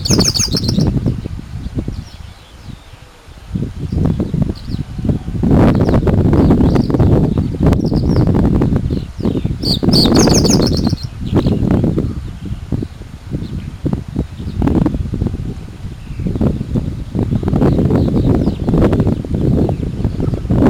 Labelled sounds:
Common Reed Bunting (Emberiza schoeniclus)
- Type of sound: song